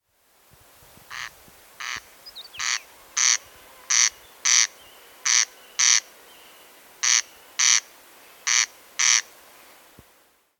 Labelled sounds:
Corn Crake (Crex crex)
- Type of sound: song
- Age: adult
- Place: Ylöjärvi, Tampere, Pirkanmaa, Finland
- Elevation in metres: 100
- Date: 2020-06-09 23:30
- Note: Hiding close in the grass field